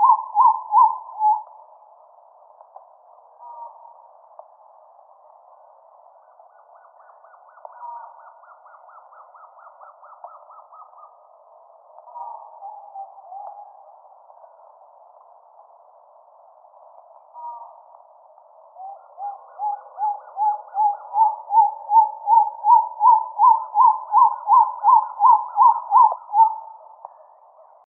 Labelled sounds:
Black-tailed Trogon (Trogon melanurus)
- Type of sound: song